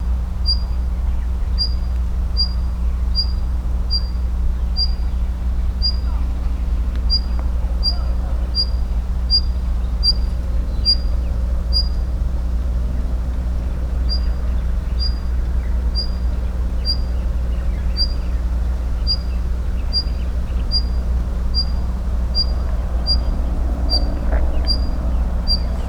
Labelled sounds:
Daurian Redstart (Phoenicurus auroreus)
- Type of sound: call
- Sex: male
- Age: adult
- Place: 金門縣林務所金門植物園, Taiwan
- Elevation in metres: 70
- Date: 2020-12-27 14:37
- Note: Normalized Sony PCM M10